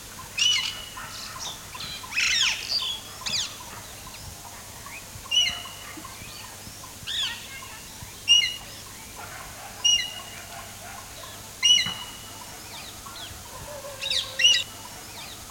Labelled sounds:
Alexandrine Parakeet (Psittacula eupatria)
- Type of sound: call
- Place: Chitwan (near Bharatpur), Narayani, Central Development Region, Nepal
- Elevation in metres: 190
- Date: 1987-01-11 12:20
- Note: A few birds high up in trees of open sal forest near stream. Mechanical sound of rice-mills